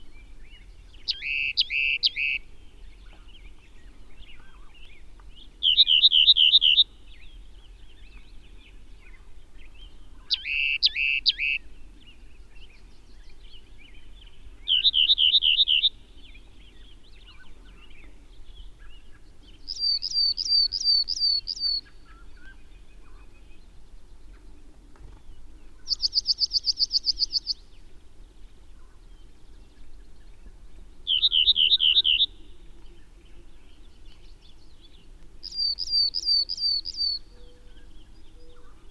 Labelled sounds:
Rock Wren (Salpinctes obsoletus)
- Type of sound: song